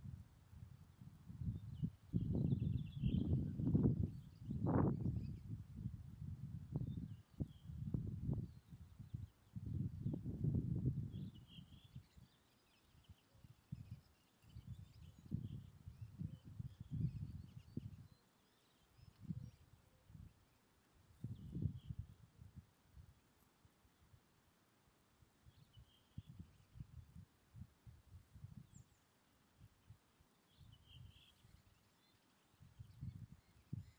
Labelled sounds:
Redwing (Turdus iliacus)
- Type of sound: song